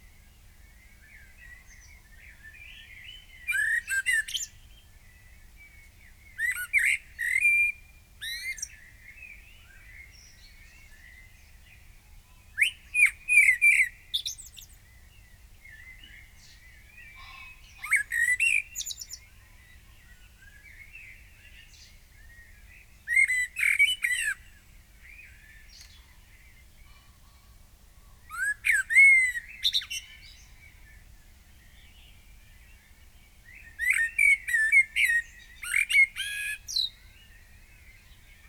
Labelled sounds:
Common Blackbird (Turdus merula)
- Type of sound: song